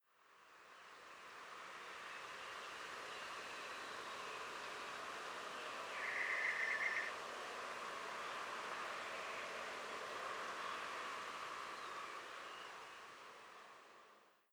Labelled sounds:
Western Barn Owl (Tyto alba)
- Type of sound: call
- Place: Bodegraven, Bodegraven-Reeuwijk, Zuid-Holland, Netherlands
- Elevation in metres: 0
- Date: 2022-09-04 4:01